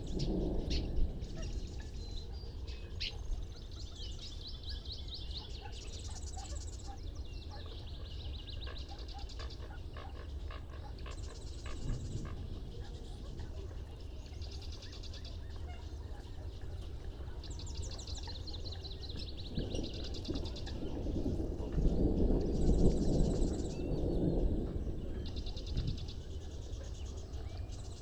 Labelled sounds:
Black-polled Yellowthroat (Geothlypis speciosa)